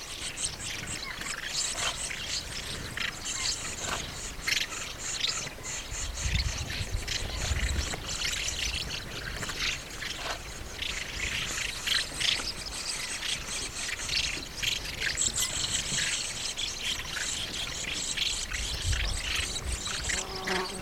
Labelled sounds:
Siberian House Martin (Delichon lagopodum)
- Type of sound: call